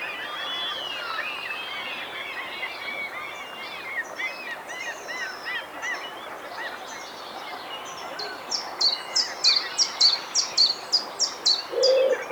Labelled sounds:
Common Chiffchaff (Phylloscopus collybita)